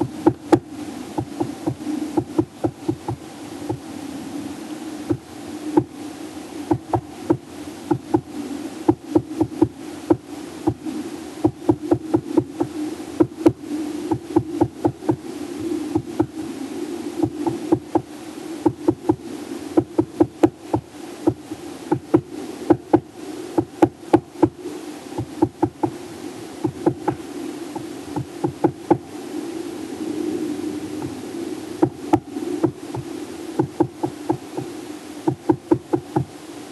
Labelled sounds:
Black Woodpecker (Dryocopus martius)
- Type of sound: drumming